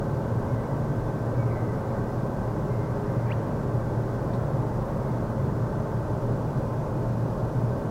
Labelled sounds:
Spotted Crake (Porzana porzana)
- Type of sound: nocturnal flight call
- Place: Mouroux, Seine-et-Marne, Île-de-France, France
- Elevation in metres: 140
- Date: 2022-03-23 03:30